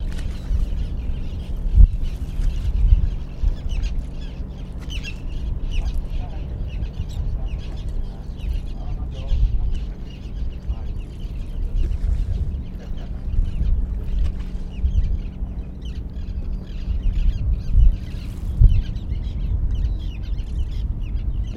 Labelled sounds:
Roseate Tern (Sterna dougallii)
- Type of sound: call, flight call
- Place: Xiaogang District, Kaohsiung City, Taiwan
- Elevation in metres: 0
- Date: 2022-08-22 08:07